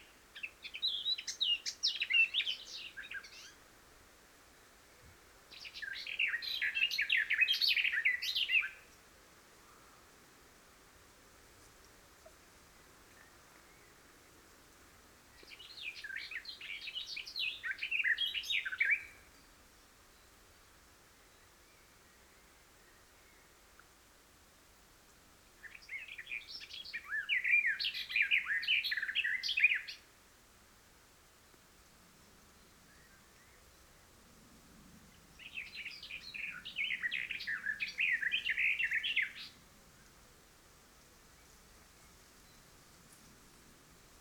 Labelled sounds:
Garden Warbler (Sylvia borin)